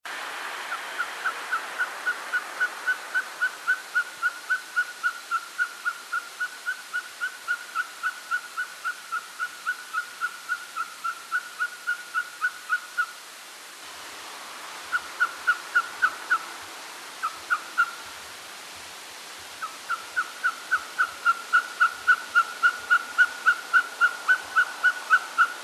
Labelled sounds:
Austral Pygmy Owl (Glaucidium nana)
- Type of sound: call, song
- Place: Parque Nacional Vicente Pérez Rosales, Puerto Varas, Llanquihue, Los Lagos, Chile
- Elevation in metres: 100
- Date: 2020-02-26 21:00
- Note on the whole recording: DCB 801-2